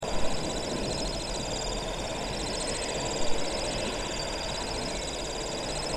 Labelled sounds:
Temminck's Stint (Calidris temminckii)
- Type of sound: song
- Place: Vadsø, Norway
- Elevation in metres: 20
- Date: 2004-06-10 20:00
- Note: From video